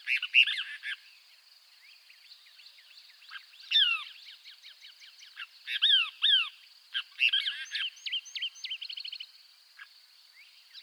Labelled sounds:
Cassin's Kingbird (Tyrannus vociferans)
- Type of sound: dawn song